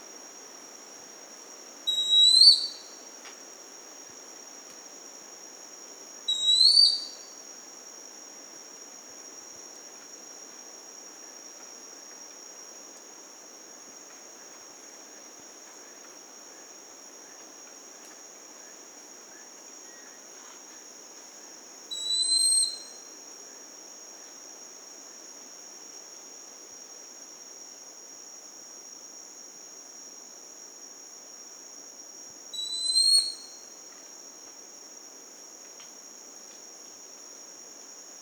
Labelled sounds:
Semiplumbeous Hawk (Leucopternis semiplumbeus)
- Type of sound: call
- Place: Guna Yala, Guna Yala Comarca, Panama
- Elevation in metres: 420
- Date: 2019-02-06 16:30
- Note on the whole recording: immature bird, same ind. as XC455500